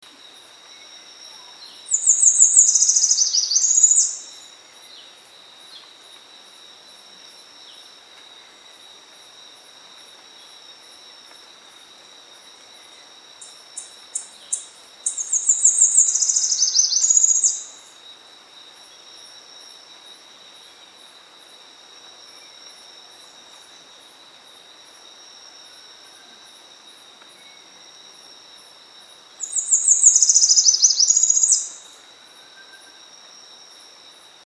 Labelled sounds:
Tropical Parula (Setophaga pitiayumi)
- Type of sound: song
- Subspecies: inornata
- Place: Lake Coter Ecolodge, Costa Rica
- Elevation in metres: 600
- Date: 2006-07-05 10:45